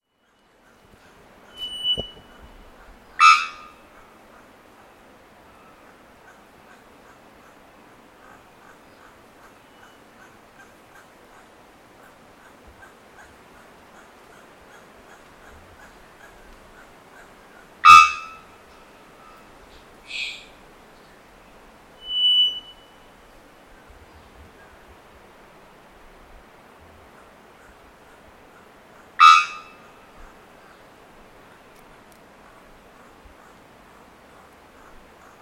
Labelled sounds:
Three-wattled Bellbird (Procnias tricarunculatus)
- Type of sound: song
- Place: Children's Eternal Rain Forest Bajo del Tigre, Costa Rica
- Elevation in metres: 1400
- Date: 2015-07-22 12:30